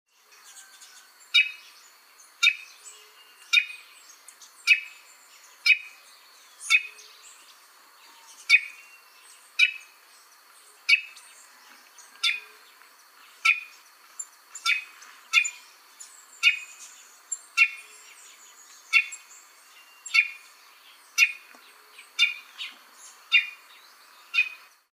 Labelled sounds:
Black-striped Sparrow (Arremonops conirostris)
- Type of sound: call
- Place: Mindo, Pichincha, Ecuador
- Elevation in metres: 1200
- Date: 2013-12-05 07:16